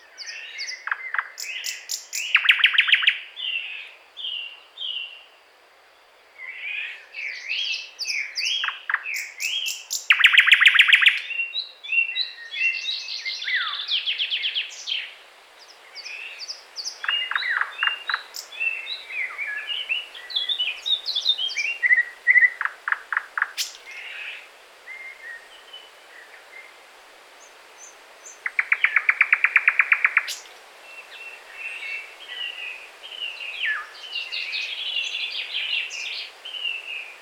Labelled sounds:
Thrush Nightingale (Luscinia luscinia)
- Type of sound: song